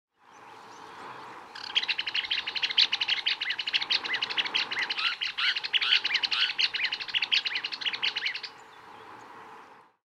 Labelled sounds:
Greater Wagtail-Tyrant (Stigmatura budytoides)
- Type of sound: duet
- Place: North-east of La Para, Mar Chiquita, Córdoba, Argentina
- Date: 2013-10-28 17:00
- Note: Also: Brown Cachalote